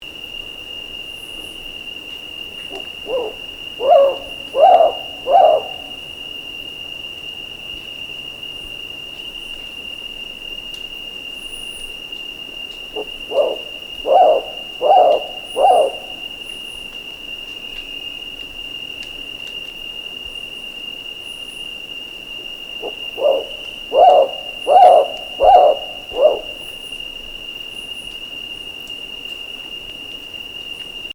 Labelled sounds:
Mottled Owl (Strix virgata)
- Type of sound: song
- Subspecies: virgata
- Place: Napo: 'Cabañas San Isidro', 1-2 km SW Cosanga, Ecuador
- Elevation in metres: 2050
- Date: 2010-05-18 00:01